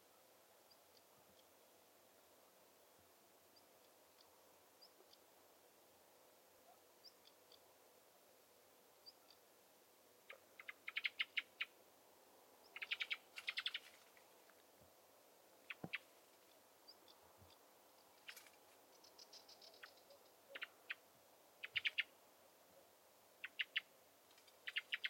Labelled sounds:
Song Thrush (Turdus philomelos)